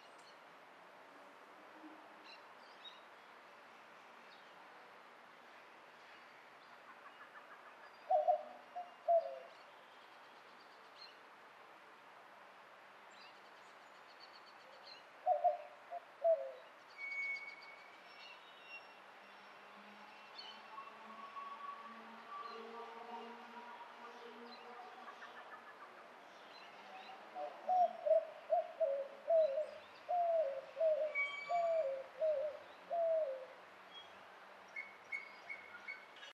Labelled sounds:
White-winged Dove (Zenaida asiatica)
- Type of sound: song